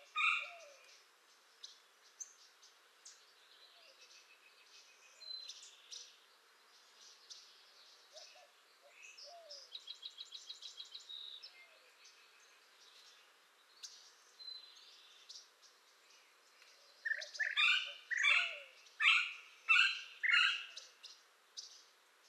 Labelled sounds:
Gila Woodpecker (Melanerpes uropygialis)
- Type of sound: call